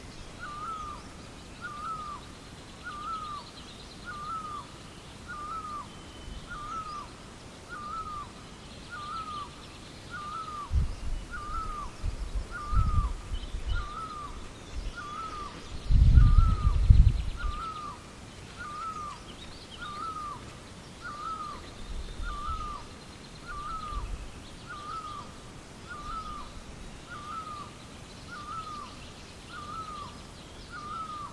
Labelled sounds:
Great Barbet (Psilopogon virens)